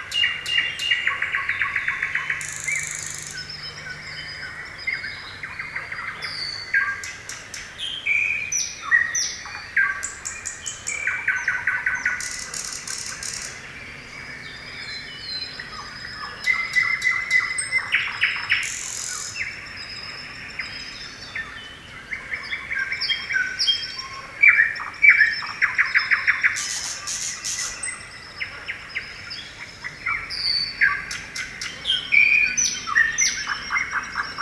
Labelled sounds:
Thrush Nightingale (Luscinia luscinia)
- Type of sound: song